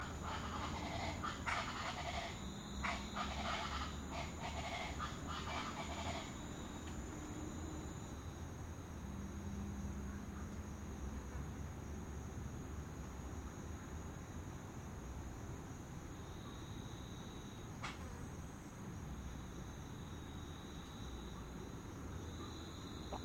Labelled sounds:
Colombian Chachalaca (Ortalis columbiana)
- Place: Río Claro Reserve. Argelia. Antioquia, Colombia
- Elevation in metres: 520
- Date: 2008-10-16 17:10